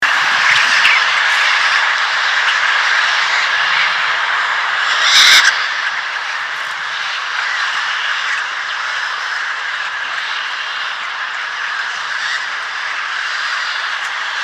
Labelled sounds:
Yellow-headed Blackbird (Xanthocephalus xanthocephalus)
- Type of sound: call
- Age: adult
- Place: Whitewater Draw WA, near McNeal, Cochise Co, Arizona, United States
- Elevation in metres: 1200
- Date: 2020-03-14 17:56
- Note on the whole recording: general cacophony of roost of hundreds of birds; interval shortened at 0:43